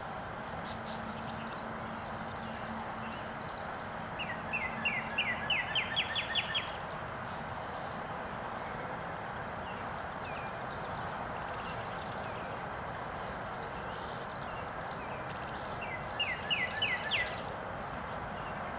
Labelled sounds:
Northern Cardinal (Cardinalis cardinalis)
- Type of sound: call